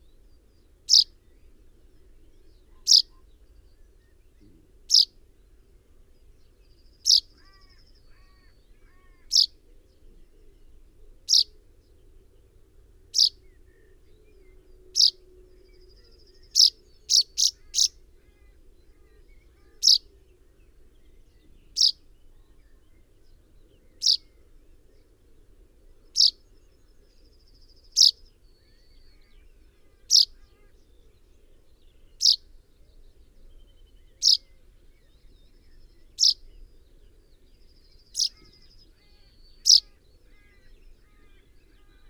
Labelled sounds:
Common Chaffinch (Fringilla coelebs)